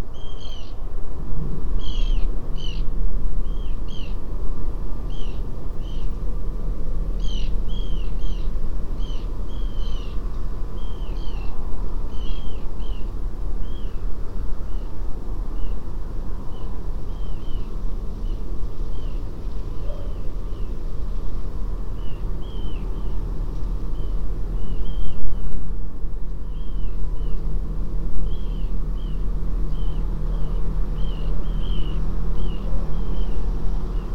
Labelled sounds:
Arctic Tern (Sterna paradisaea)
- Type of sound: flight call